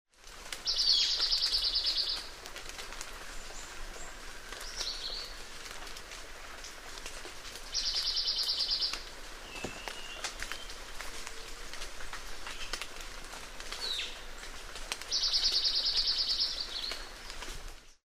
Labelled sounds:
Mangrove Vireo (Vireo pallens)
- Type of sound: song
- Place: PN Tikal, Petén, Guatemala
- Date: 2024-02-19 07:00